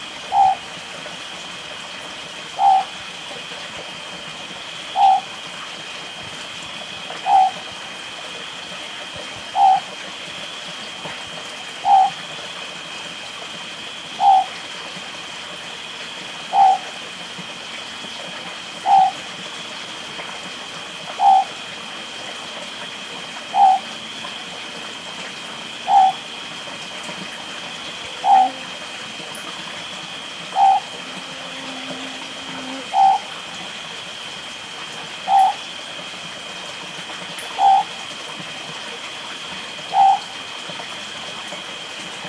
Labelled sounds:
Long-whiskered Owlet (Xenoglaux loweryi)
- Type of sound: song
- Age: adult
- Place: ECOAN Lodge, Abra Patricia, San Martin, Peru
- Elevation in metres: 2000
- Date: 2013-08-03 19:00